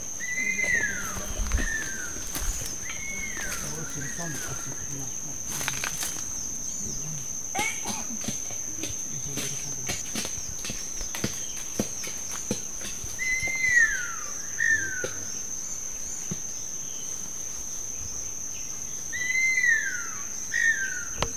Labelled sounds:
Cuckoo Roller (Leptosomus discolor)
- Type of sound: song
- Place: Foumbouni, Ngazidja, Comoros
- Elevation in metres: 280
- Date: 2011-01-11 09:30